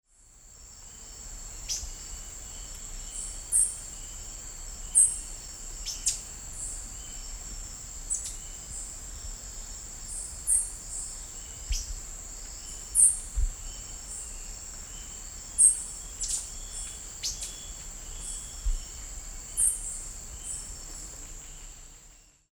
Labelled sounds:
Tawny-crested Tanager (Tachyphonus delatrii)
- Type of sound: call, calls
- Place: Esmeraldas: Guadual, Río Cayapas, Ecuador
- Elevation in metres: 100
- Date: 1998-08-20